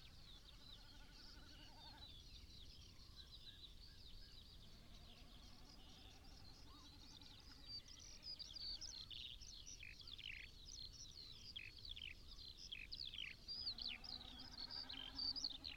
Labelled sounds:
Common Snipe (Gallinago gallinago)